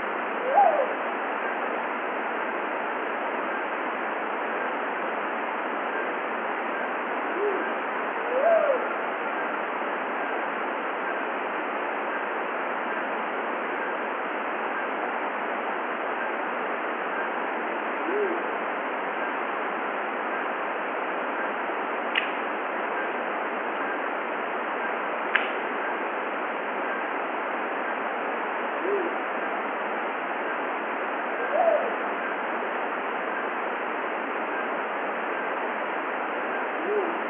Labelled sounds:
African Wood Owl (Strix woodfordii)
- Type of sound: call